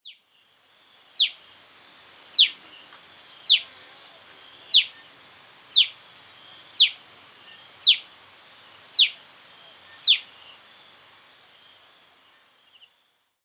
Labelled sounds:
Common Tailorbird (Orthotomus sutorius)
- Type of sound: song
- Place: Wat Yai Paddyfields, Wiang Kaen District, Chiang Rai, Thailand
- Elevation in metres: 360
- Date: 2023-08-31 18:19